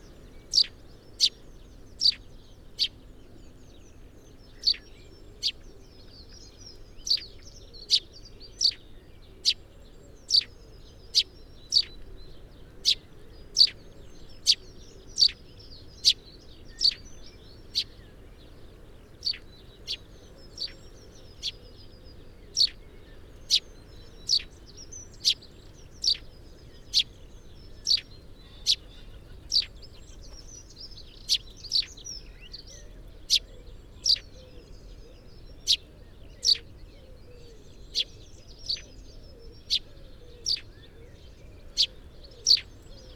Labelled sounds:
Eurasian Tree Sparrow (Passer montanus)
- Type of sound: call